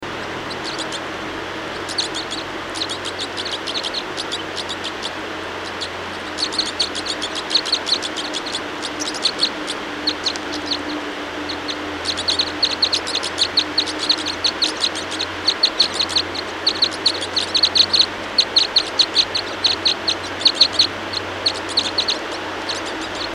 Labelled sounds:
Red Crossbill (Loxia curvirostra)
- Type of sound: call
- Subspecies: himalayensis
- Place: Nubi on Trongsa-Yoolongla highway, Bhutan
- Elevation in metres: 2900
- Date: 2019-11-11 15:37
- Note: Same flock as in XC515978